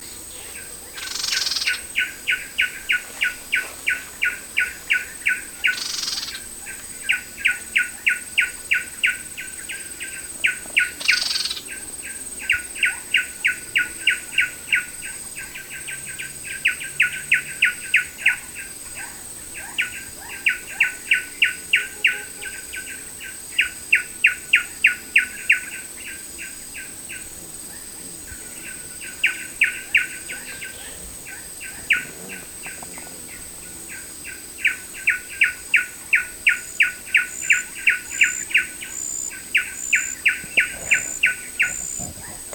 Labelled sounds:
Pin-striped Tit-Babbler (Mixornis gularis)
- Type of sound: song
- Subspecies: gularis
- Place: Darul Makmur, Nagan Raya, Aceh, Indonesia
- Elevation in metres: 40
- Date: 2010-11-07 16:18